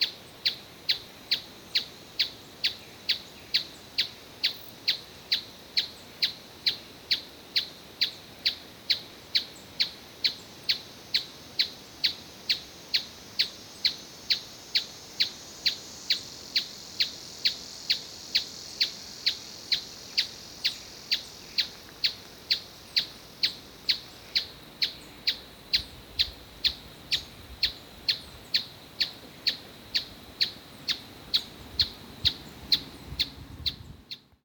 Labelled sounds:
Rock Tapaculo (Scytalopus petrophilus)
- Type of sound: song